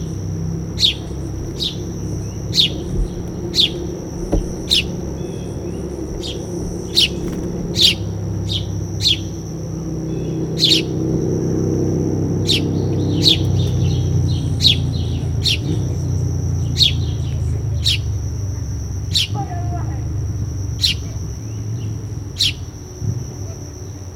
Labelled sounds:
House Sparrow (Passer domesticus)